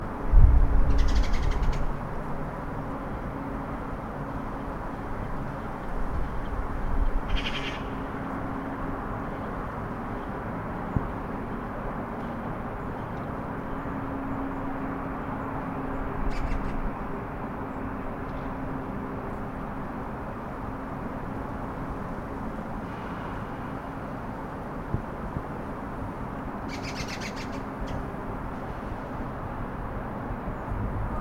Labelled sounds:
Black-throated Thrush (Turdus atrogularis)
- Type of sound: call, flight call
- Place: Hoograven-Noord, Utrecht, Utrecht, Netherlands
- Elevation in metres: 0
- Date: 2021-02-20 18:13